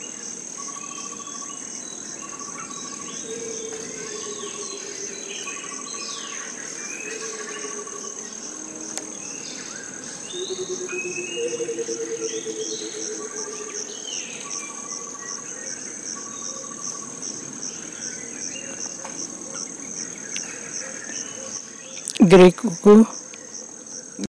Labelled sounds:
White-browed Coucal (Centropus superciliosus)
- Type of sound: song